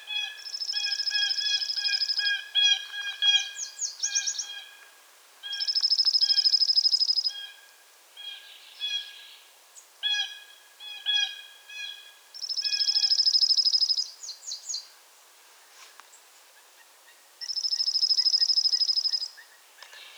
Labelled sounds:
Dark-eyed Junco (Junco hyemalis)
- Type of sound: song
- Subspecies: hyemalis
- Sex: male
- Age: adult
- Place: Curtis & Kobbs Rd, Michigan, United States
- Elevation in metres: 240
- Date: 2023-05-17 10:31